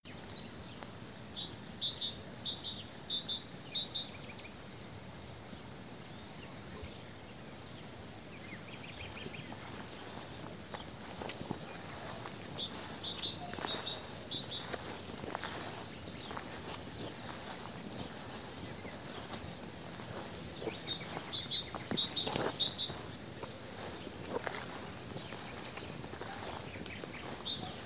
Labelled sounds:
Great Tit (Parus major)
- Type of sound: call, song
- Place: Cuenca Alta del Manzanares (near Soto del Real), Madrid, Comunidad de Madrid, Spain
- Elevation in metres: 900
- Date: 2020-05-02 11:39